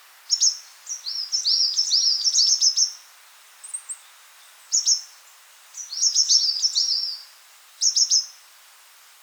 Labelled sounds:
Coal Tit (Periparus ater)
- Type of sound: call
- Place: Valleraugue, Gard, Occitanie, France
- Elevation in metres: 1100
- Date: 2017-07-15 17:00